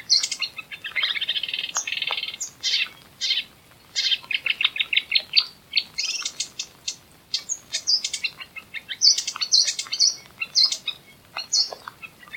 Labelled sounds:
Marsh Warbler (Acrocephalus palustris)
- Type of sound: song